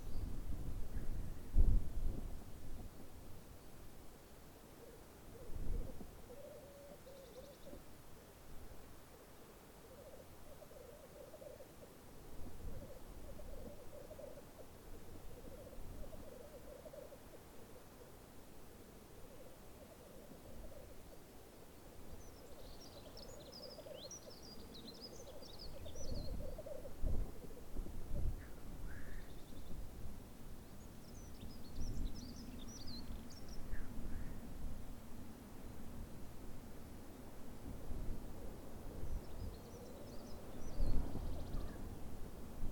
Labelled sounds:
Black Grouse (Lyrurus tetrix)
- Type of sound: song